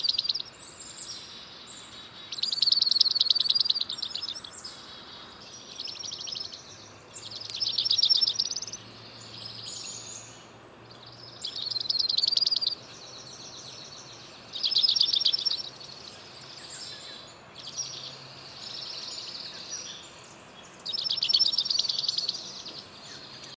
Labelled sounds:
Dark-eyed Junco (Junco hyemalis)